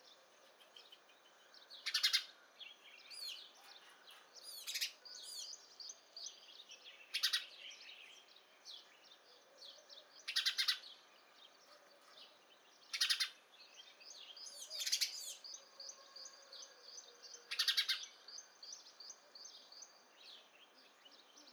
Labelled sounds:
House Sparrow (Passer domesticus)